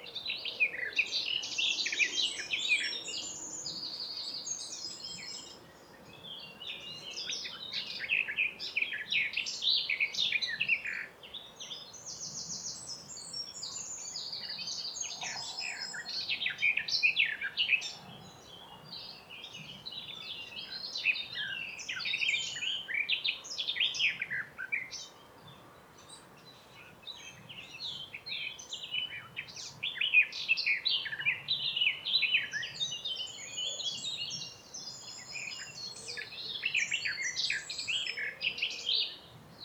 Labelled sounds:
Garden Warbler (Sylvia borin)
- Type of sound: song